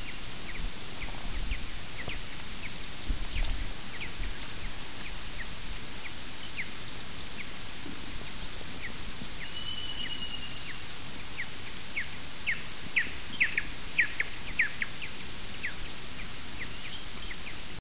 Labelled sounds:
Common Bush Tanager (Chlorospingus flavopectus)
- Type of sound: song